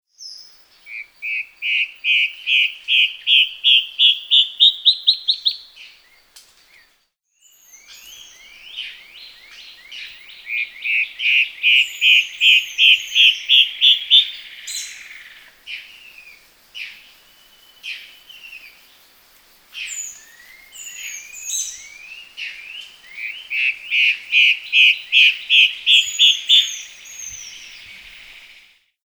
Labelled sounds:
Saturnine Antshrike (Thamnomanes saturninus)
- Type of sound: song
- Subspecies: saturninus
- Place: Cristalino Jungle Lodge, MT, Brazil
- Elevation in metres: 200
- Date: 2011-08-22 10:00